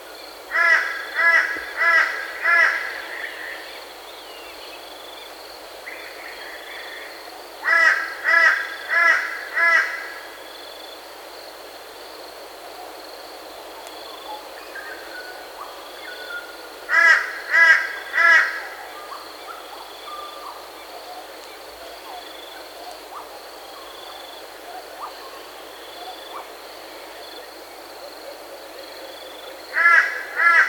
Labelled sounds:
Torresian Crow (Corvus orru)
- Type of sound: call